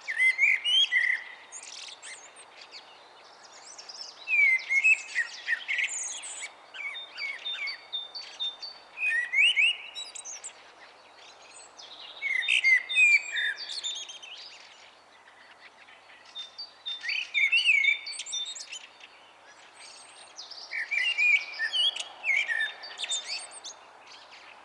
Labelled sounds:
Common Blackbird (Turdus merula)
- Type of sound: song